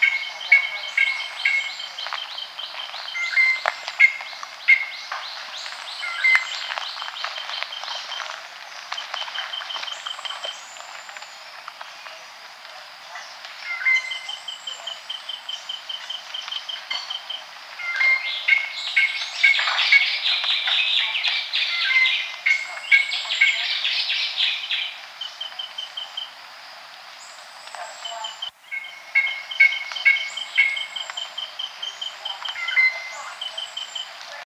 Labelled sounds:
Greater Racket-tailed Drongo (Dicrurus paradiseus)
- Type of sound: song